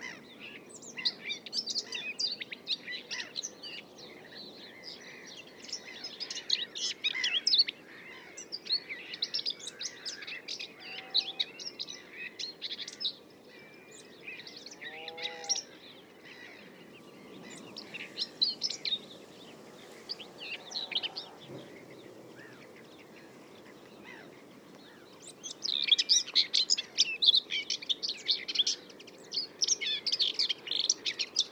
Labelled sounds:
Common Whitethroat (Curruca communis)